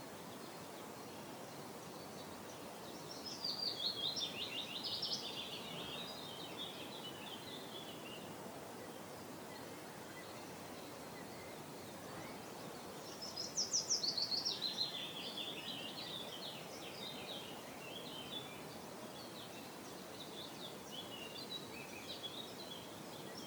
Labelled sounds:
Willow Warbler (Phylloscopus trochilus)
- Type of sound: song